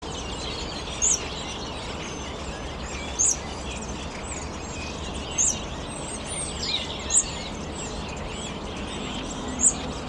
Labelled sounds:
Hawfinch (Coccothraustes coccothraustes)
- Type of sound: call
- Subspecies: coccothraustes
- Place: Cheboksary, gorod Cheboksary, Республика Чувашская - Чувашия, Russian Federation
- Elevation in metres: 190
- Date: 2020-04-15 09:00